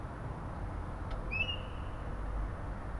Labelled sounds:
European Golden Plover (Pluvialis apricaria)
- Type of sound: nocturnal flight call
- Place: Bodegraven, Bodegraven-Reeuwijk, Zuid-Holland, Netherlands
- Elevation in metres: 0
- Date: 2020-03-21 21:06